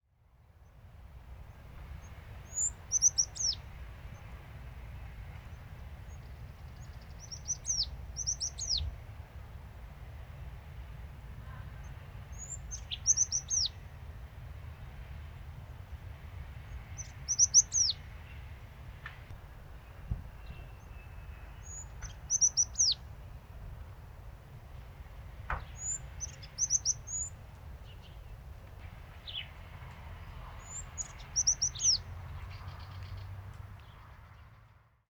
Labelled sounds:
European Crested Tit (Lophophanes cristatus)
- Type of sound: call
- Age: adult
- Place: dels Lilàs - núm. 71 (near Sant Boi de Llobregat), Barcelona, Catalunya, Spain
- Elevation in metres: 50
- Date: 2021-12-30 11:00
- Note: Grabado individuo buscando comida entre las piñas de un pino carrasco. Zona semi urbana, comienzo de la Vall de Can Carreres (Riera Gasulla) Grabadora Olympus Ls P4 sin micrófono externo ni parábola